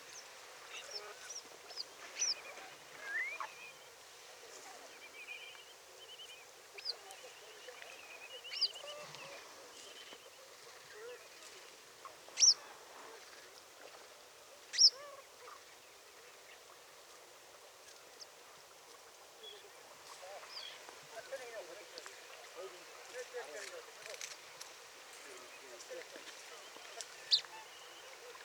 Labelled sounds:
Western Yellow Wagtail (Motacilla flava)
- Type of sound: flight call
- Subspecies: leucocephala
- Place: Tsagaan Burgaasanii Hüryee, Zereg, Khovd, Mongolia
- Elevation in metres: 1100
- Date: 2022-09-02 17:30